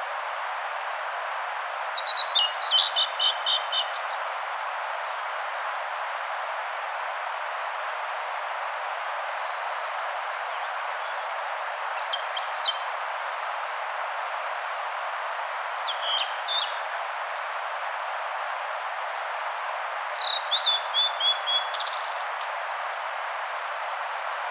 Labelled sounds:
Blue-and-white Flycatcher (Cyanoptila cyanomelana)
- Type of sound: song